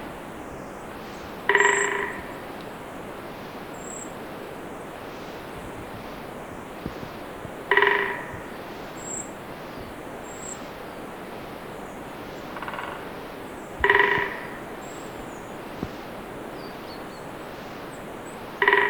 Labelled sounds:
Great Spotted Woodpecker (Dendrocopos major)
- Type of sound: drumming